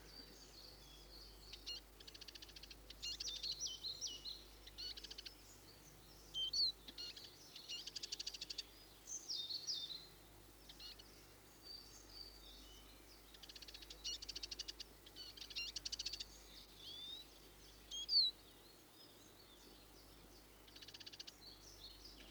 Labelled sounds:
Eurasian Siskin (Spinus spinus)
- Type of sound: song
- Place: Södra lunden, Ottenby, Sweden
- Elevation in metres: 0
- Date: 1979-06-02 05:30
- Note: Song from the top of a tree. Sunny weather, no wind. (Old tape recording.)